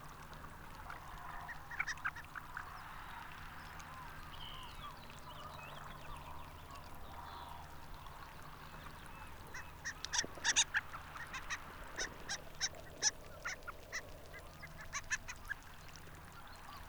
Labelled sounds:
Harlequin Duck (Histrionicus histrionicus)
- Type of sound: call